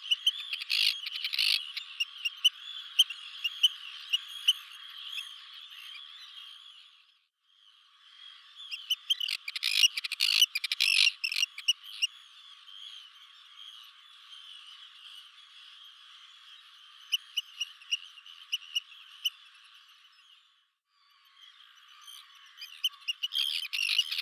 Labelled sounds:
Arctic Tern (Sterna paradisaea)
- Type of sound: call